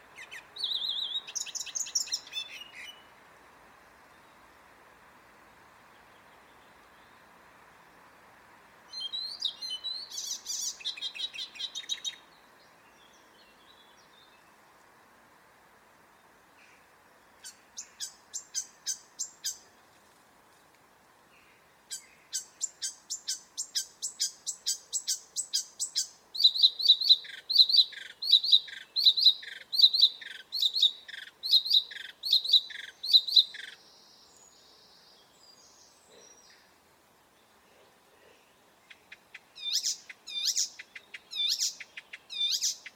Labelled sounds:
Icterine Warbler (Hippolais icterina)
- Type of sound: song